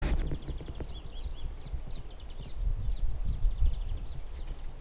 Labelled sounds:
Common Waxbill (Estrilda astrild)
- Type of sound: flight call
- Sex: female, male
- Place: lora del río, sevilla, andalucía, Spain
- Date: 2014-03-25
- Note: A pair. Mediterranean mixed forest with Olea Europaea, Quercus Spp and Pinus Pinea with bush of Cistus Spp., Mirtus comunis, jenista Hispanica and another species. Una pareja. Esta especie cada vez es más frecuente en la zona. Bosque mediterráneo de olivos, pinos y encinas con matorral de jara, mirto y otras especies